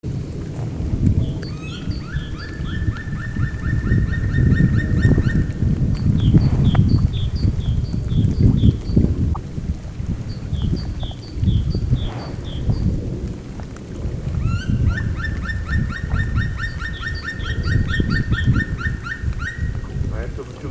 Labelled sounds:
Black Woodpecker (Dryocopus martius)
- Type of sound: call
- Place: Zvenigovskiy rayon, Respublika Mariy El, Russian Federation
- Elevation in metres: 80
- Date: 2015-04-06 08:30